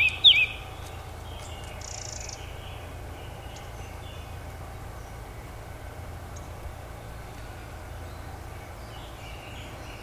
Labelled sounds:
Eurasian Blackcap (Sylvia atricapilla)
- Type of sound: song